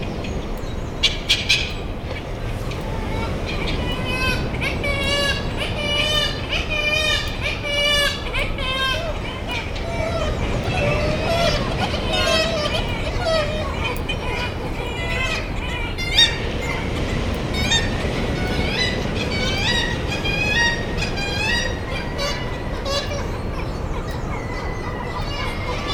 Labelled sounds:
Black-legged Kittiwake (Rissa tridactyla)